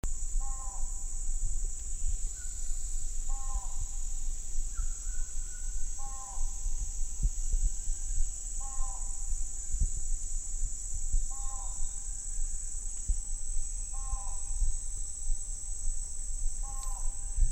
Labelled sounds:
Broad-billed Motmot (Electron platyrhynchum)
- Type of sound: song
- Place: Porto Velho, Rondônia, Brazil
- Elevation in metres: 100
- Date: 2011-02-18 06:30